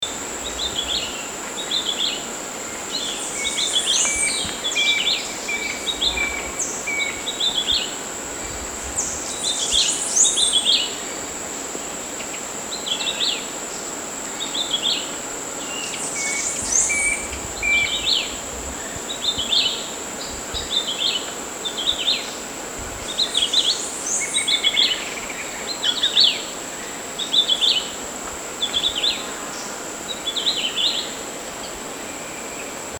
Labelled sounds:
Dusky-capped Greenlet (Pachysylvia hypoxantha)
- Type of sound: song
- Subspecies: inornata
- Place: Novo Progresso, State of Pará, Brazil
- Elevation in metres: 260
- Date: 2019-06-18 07:30